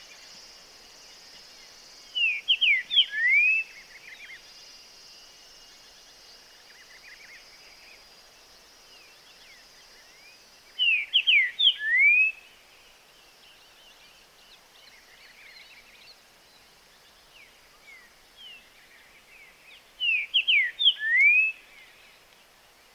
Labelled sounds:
Green-winged Saltator (Saltator similis)
- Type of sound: song